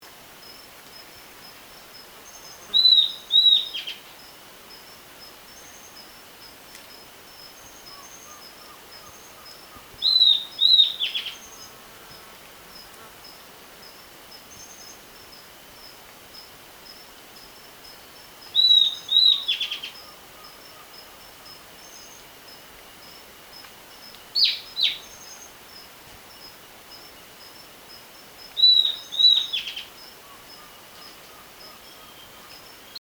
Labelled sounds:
Dot-winged Antwren (Microrhopias quixensis)
- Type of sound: call, song
- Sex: male
- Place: Cristalino Jungle Lodge-Francisco Trail, Alta Floresta, State of Mato Grosso, Brazil
- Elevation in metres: 260
- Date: 2018-11-07 08:30
- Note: About 20ft away in mid story of terra firme forest. This is a cut from XC445871 to isolate and highlight a few shortened song phrases